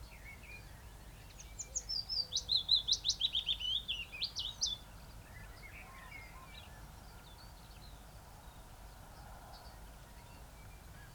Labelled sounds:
Willow Warbler (Phylloscopus trochilus)
- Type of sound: song
- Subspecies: trochilus
- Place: Ryedale District (near Helperthorpe), North Yorkshire, England, United Kingdom
- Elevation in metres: 80
- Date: 2020-04-23 06:17